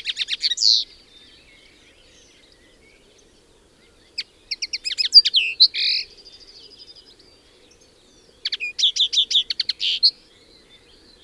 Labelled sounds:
Common Linnet (Linaria cannabina)
- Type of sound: song